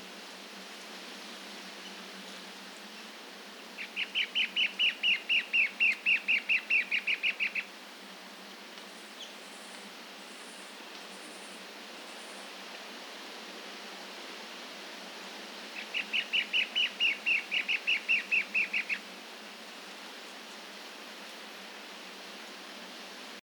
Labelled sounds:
Silvery-flanked Antwren (Myrmotherula luctuosa)